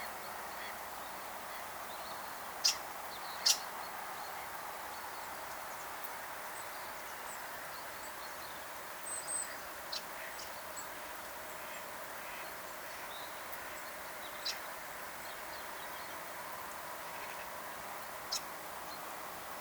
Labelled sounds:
Common Starling (Sturnus vulgaris)